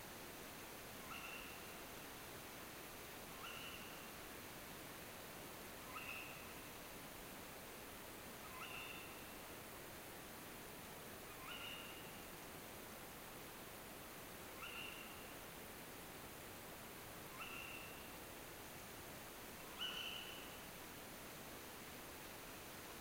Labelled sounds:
Tawny Owl (Strix aluco)
- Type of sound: call